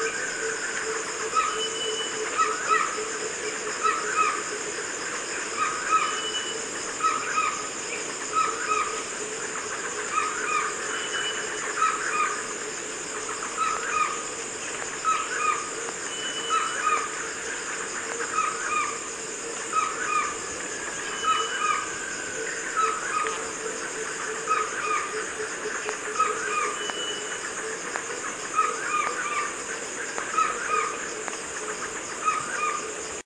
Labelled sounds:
Latham's Francolin (Peliperdix lathami)
- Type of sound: song